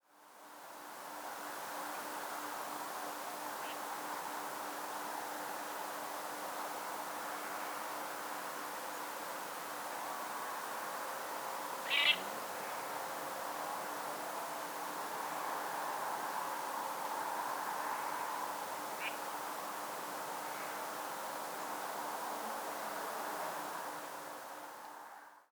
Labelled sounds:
Eurasian Teal (Anas crecca)
- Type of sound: nocturnal flight call
- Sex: female
- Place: Tartu, Tartu City, Tartu maakond, Estonia
- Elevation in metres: 70
- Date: 2022-09-22 00:30